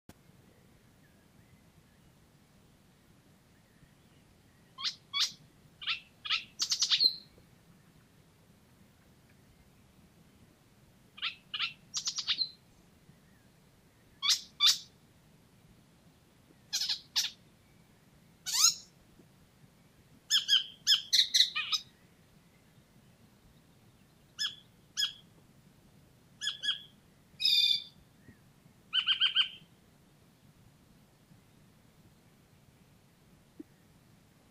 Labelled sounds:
Icterine Warbler (Hippolais icterina)
- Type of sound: song
- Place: Oder-Spree (near Spreenhagen), Brandenburg, Germany
- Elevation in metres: 40
- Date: 2015-07-12 04:15